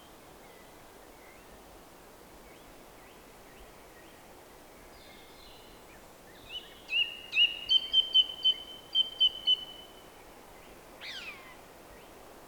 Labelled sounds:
Song Thrush (Turdus philomelos)
- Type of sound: song